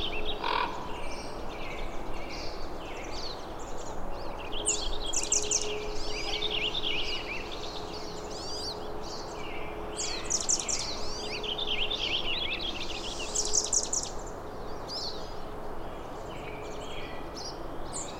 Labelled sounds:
Chestnut-backed Chickadee (Poecile rufescens)
- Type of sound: Recorded on a Marantz PMD661 recorder using a Sennheiser ME66 microphone. playback-used:no